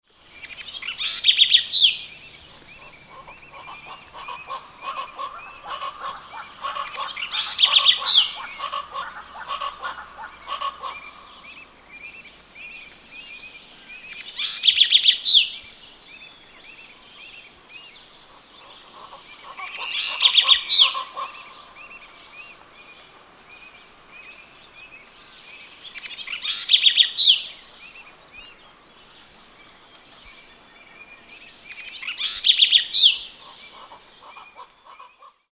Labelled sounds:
House Wren (Troglodytes aedon)
- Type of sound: song
- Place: Roura, auberge des orpailleurs, French Guiana
- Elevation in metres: 6
- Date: 2010-09-19